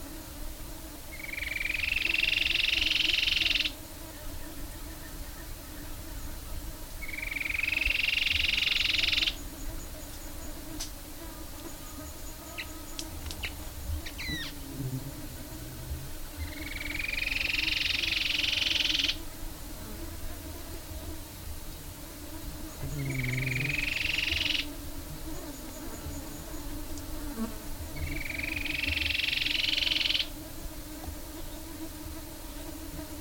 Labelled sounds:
Cherrie's Antwren (Myrmotherula cherriei)